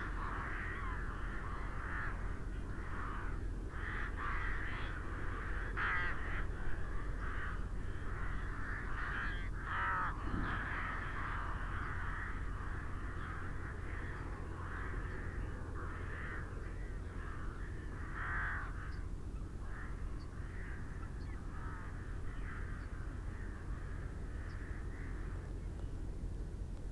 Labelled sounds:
Rook (Corvus frugilegus)